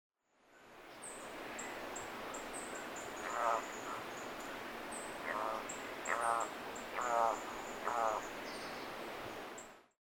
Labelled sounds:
Spot-billed Toucanet (Selenidera maculirostris)
- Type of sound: call, song
- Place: Microregion of Caraguatatuba, São Paulo, Brazil
- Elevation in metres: 340
- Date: 2012-08-01 13:00